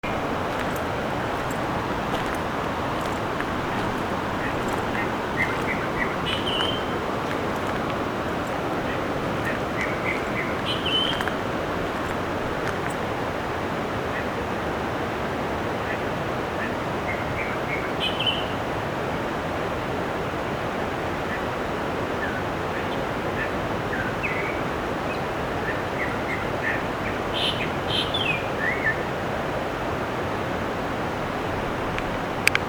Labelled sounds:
Tahiti Reed Warbler (Acrocephalus caffer)
- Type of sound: song
- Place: Papenoo Valley, Tahiti, French Polynesia, France
- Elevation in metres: 300
- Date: 2011-02-15 12:00